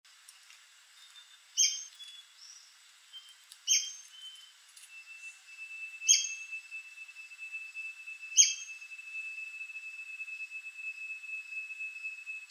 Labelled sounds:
Southern Nightingale-Wren (Microcerculus marginatus)
- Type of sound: song
- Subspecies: marginatus
- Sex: male
- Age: adult
- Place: Sadiri Lodge, Bolivia
- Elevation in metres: 900
- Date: 2023-11-05 17:39
- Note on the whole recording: not seen; on or near the ground in intact hill forest